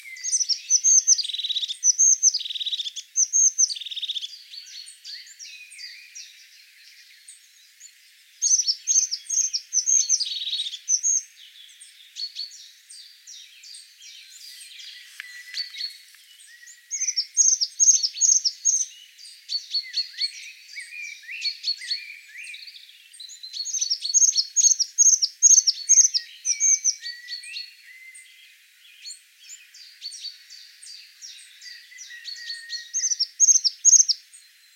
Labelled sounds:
European Crested Tit (Lophophanes cristatus)
- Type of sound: song
- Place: Tombeek Kerkstraat (near Overijse), Vlaams-Brabant, Vlaanderen, Belgium
- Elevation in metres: 10
- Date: 2020-03-31 11:00